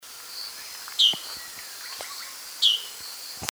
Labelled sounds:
Rose-breasted Chat (Granatellus pelzelni)
- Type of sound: call
- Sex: male
- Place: Cristalino Jungle Lodge, MT, Brazil
- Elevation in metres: 260
- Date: 1997-09-01 07:19